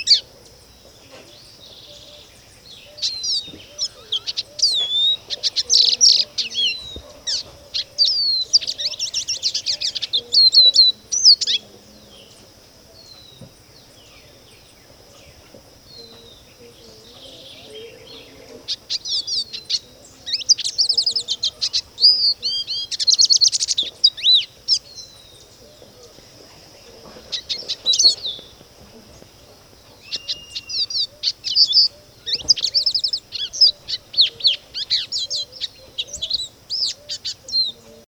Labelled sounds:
Lesser Goldfinch (Spinus psaltria)
- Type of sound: song